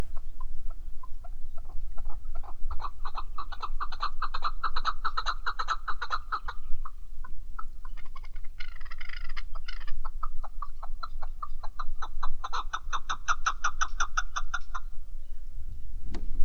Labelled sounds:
Chukar Partridge (Alectoris chukar)
- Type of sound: song
- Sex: male
- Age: adult
- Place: Lamaiin Hiid, Saikhan-Ovoo, Dundgovi, Mongolia
- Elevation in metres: 1300
- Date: 2023-05-27 9:45